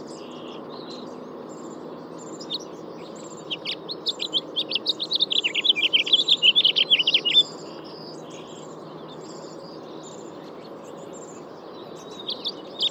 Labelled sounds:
House Finch (Haemorhous mexicanus)